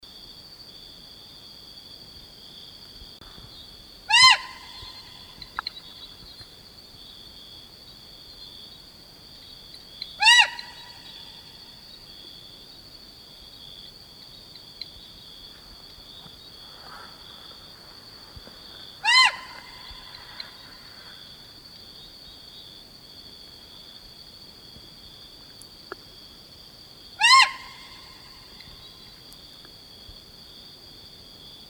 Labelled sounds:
Stygian Owl (Asio stygius)
- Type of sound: call
- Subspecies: noctipetens
- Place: Alcoa Road broadleaf forest, Pedernales, Dominican Republic
- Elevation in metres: 700
- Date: 2018-03-01 20:00
- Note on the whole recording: Same bird as XC413801. Possibly a juvenile bird with ear tufts not fully erect. Typical calls of two other birds heard near by